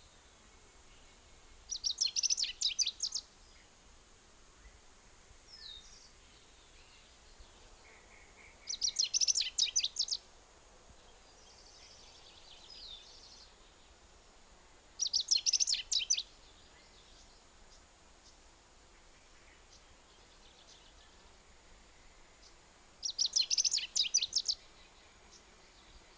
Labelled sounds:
Rufous-crowned Sparrow (Aimophila ruficeps)
- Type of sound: song